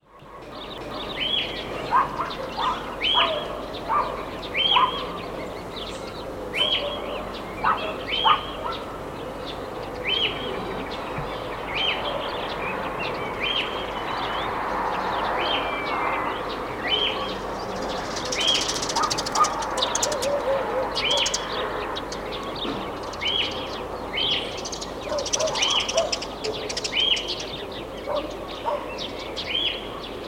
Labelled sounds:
Cockatiel (Nymphicus hollandicus)
- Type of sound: call
- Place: Palazzolo sull'Oglio, Provincia di Brescia, Lombardia, Italy
- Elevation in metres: 180
- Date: 2020-04-09 19:55
- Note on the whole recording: Subject probably escaped from the cage